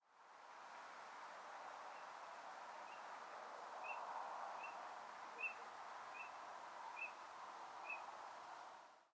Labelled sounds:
Eurasian Teal (Anas crecca)
- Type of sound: nocturnal flight call
- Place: Tartu, Tartu City, Tartu maakond, Estonia
- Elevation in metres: 70
- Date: 2022-04-11 22:30